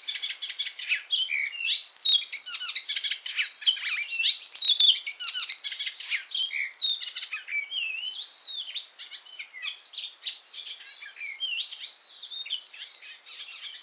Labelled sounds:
Icterine Warbler (Hippolais icterina)